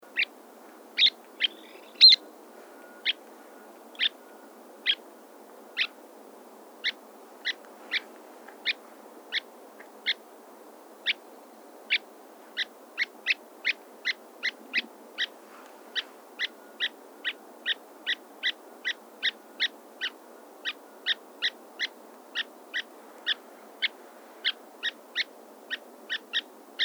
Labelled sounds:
Crag Chilia (Ochetorhynchus melanurus)
- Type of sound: call
- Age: adult
- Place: San José de Maipo (near Baños Morales), Cordillera, Región Metropolitana, Chile
- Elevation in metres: 1900
- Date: 2022-09-09 09:00